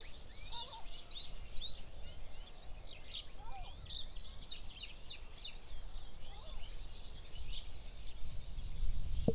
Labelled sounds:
Atlantic Canary (Serinus canaria)
- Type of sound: song
- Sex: male
- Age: adult
- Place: Regatos_Alta, Portugal
- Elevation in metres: 300
- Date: 2023-04-06 10:30